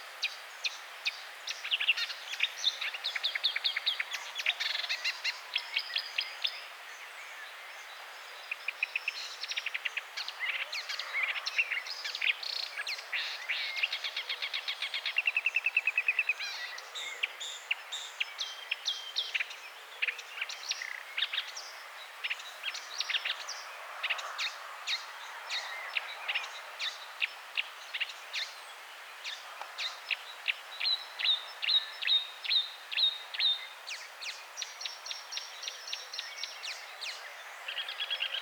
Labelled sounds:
Marsh Warbler (Acrocephalus palustris)
- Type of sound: song